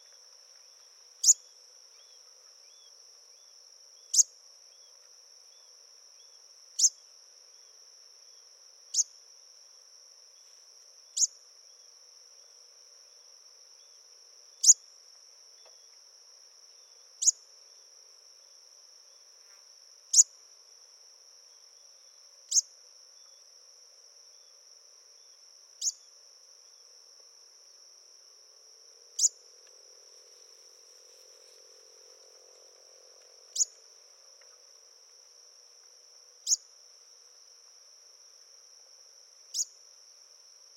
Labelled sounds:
Sumba Myzomela (Myzomela dammermani)
- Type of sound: call